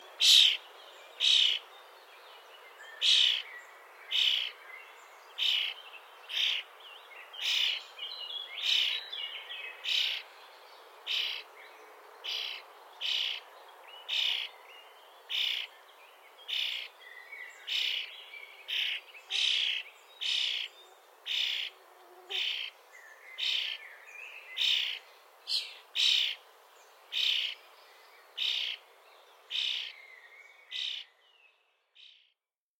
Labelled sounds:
Common Starling (Sturnus vulgaris)
- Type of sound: call
- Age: juvenile
- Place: La Sauge LNM (near Cudrefin), Broye-Vully, Vaud, Switzerland
- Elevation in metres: 440
- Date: 2016-05-10 16:00
- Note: same ind. as XC319857